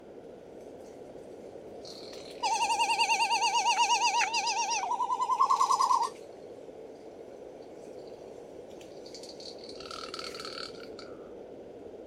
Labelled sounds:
Great Frigatebird (Fregata minor)
- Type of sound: begging call, call
- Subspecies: palmerstoni
- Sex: female, male
- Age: adult, juvenile
- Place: Tuamotus Islands, The Tuamotu and Gambier Islands, France
- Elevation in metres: 0
- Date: 2021-01-23 09:30